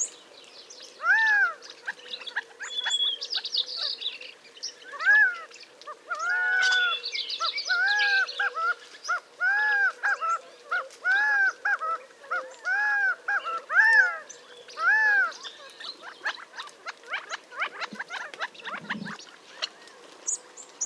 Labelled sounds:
Gambel's Quail (Callipepla gambelii)